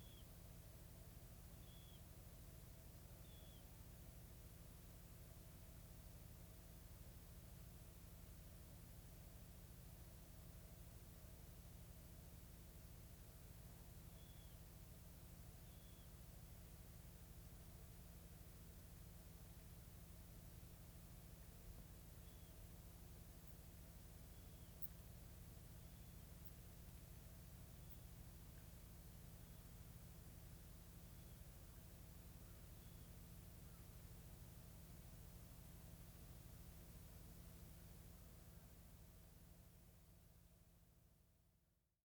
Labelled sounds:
Dunlin (Calidris alpina)
- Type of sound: nocturnal flight call